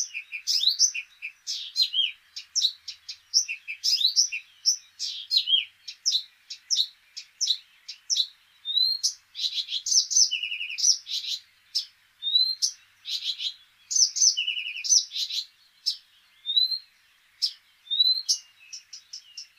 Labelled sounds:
Blyth's Reed Warbler (Acrocephalus dumetorum)
- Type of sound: song